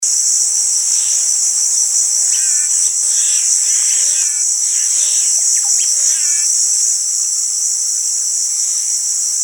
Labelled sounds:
Oriole Blackbird (Gymnomystax mexicanus)
- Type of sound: song
- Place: Island in Rio Napo, Orellana, Ecuador
- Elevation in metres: 240
- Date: 2015-02-20 08:30